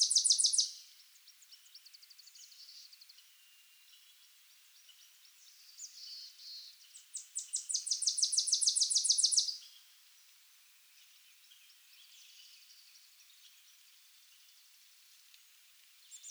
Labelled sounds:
Tennessee Warbler (Leiothlypis peregrina)
- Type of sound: song